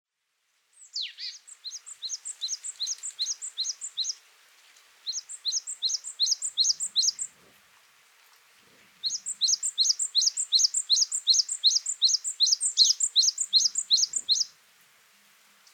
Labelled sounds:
Japanese Tit (Parus minor)
- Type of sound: song
- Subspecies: minor
- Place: Taishitun, Beijing, Beijing Shi, China
- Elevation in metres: 180
- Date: 2021-03-21 14:00